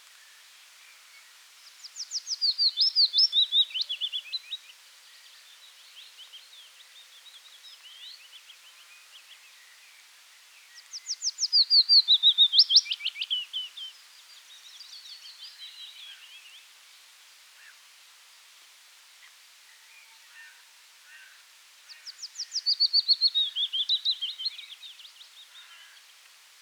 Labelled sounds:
Willow Warbler (Phylloscopus trochilus)
- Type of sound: song